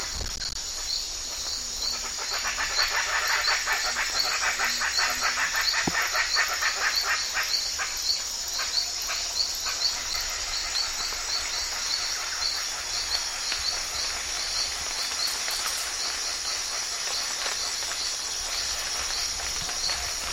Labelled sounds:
Speckled Chachalaca (Ortalis guttata)
- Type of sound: call, song
- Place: Lago Lindo, San Martin, Peru
- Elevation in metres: 650
- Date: 2014-05-21 10:00